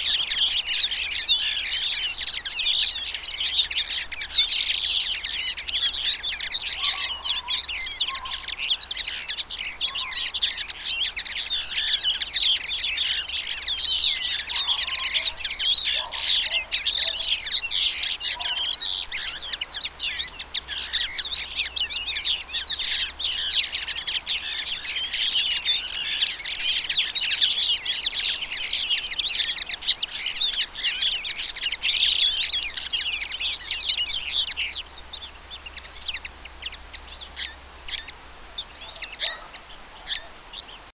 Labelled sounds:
Common Linnet (Linaria cannabina)
- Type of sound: subsong